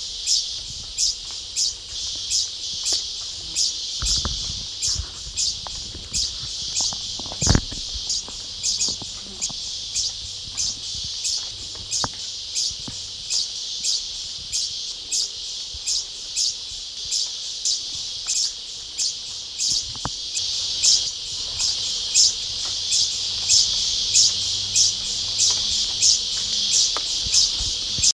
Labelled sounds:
Long-billed Hermit (Phaethornis longirostris)
- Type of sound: song